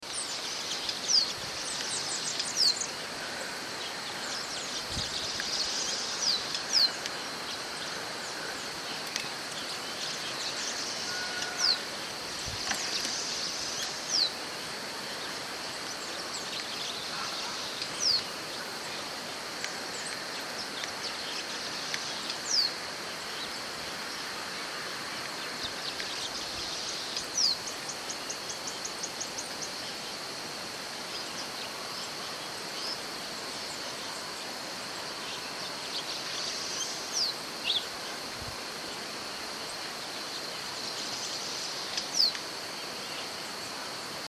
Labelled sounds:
Blue-and-white Swallow (Pygochelidon cyanoleuca)
- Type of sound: call, song
- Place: Brazil Viçosa, Minas Gerais, Brazil
- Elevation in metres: 800
- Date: 2013-04-27 08:30